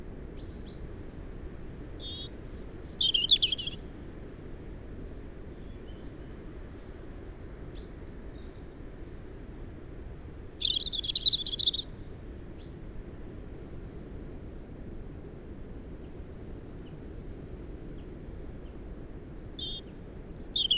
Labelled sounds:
European Robin (Erithacus rubecula)
- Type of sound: song
- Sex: male
- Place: Ryedale District (near West Lutton), North Yorkshire, England, United Kingdom
- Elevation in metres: 100
- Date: 2015-02-23 08:16
- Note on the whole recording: Robin song ... not filtered ... parabolic ... windy